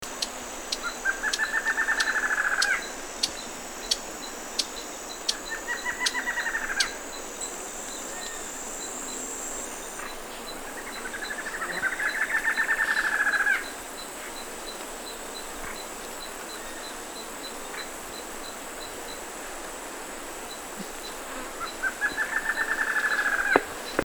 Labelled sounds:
Chestnut-backed Antshrike (Thamnophilus palliatus)
- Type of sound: canto
- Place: Arrozais de Arari (Prequeté), Arari-MA, Maranhão, Brazil
- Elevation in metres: 10
- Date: 2014-07-14 14:00